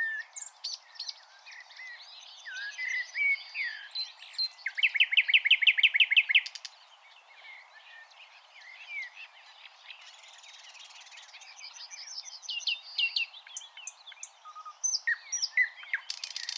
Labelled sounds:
Thrush Nightingale (Luscinia luscinia)
- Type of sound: song